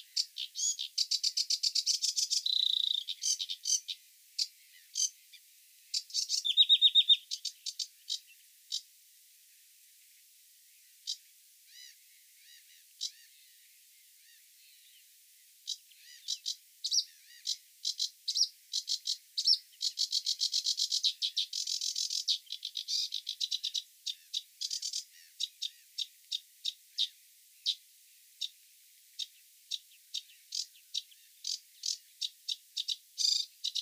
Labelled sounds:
Marsh Warbler (Acrocephalus palustris)
- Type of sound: song